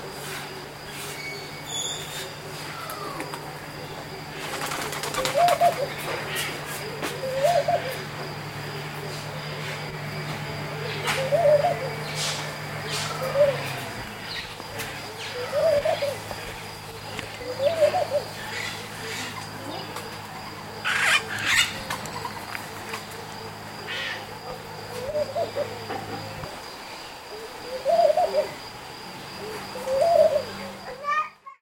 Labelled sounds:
Laughing Dove (Spilopelia senegalensis)
- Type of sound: song